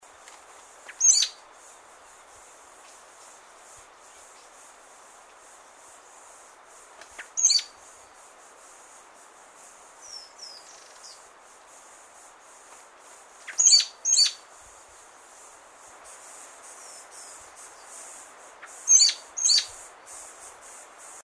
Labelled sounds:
Chiguanco Thrush (Turdus chiguanco)
- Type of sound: call
- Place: Tariquia, Los Pinos, Tarija, Bolivia
- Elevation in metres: 2600
- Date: 2005-01-20 16:40